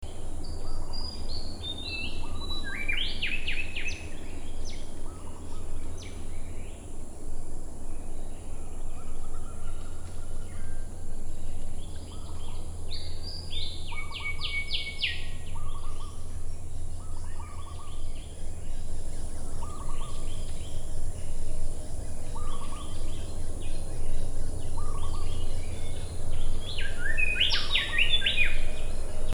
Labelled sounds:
Mangrove Whistler (Pachycephala cinerea)
- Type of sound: song
- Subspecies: vandepolli
- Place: Lukut Mangroves, Negri Sembilan, Malaysia
- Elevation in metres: 2
- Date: 2011-05-05 07:30